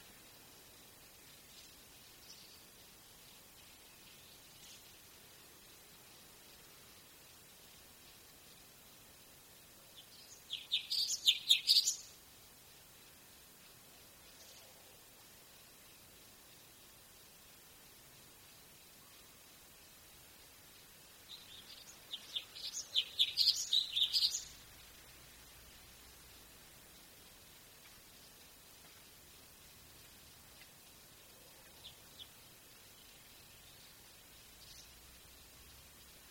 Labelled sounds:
Orange-bellied Leafbird (Chloropsis hardwickii)
- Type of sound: song